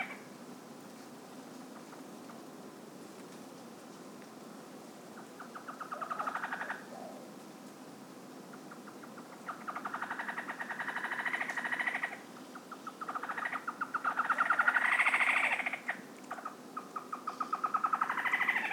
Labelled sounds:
Black-headed Trogon (Trogon melanocephalus)
- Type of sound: call